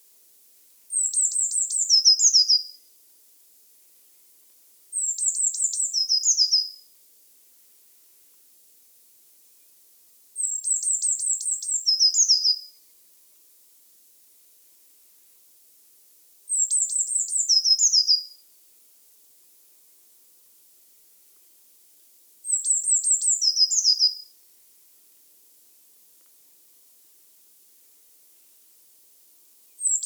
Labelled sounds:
Eurasian Blue Tit (Cyanistes caeruleus)
- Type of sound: song